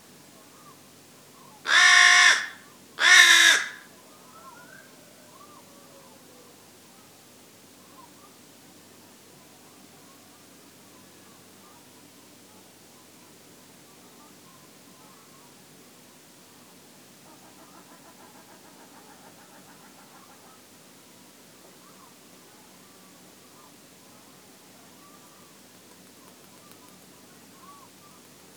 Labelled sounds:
Carrion Crow (Corvus corone)
- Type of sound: call